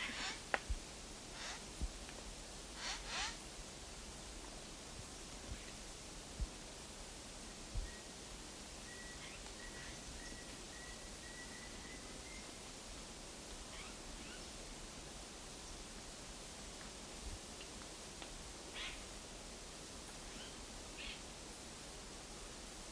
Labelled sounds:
Black-collared Jay (Cyanolyca armillata)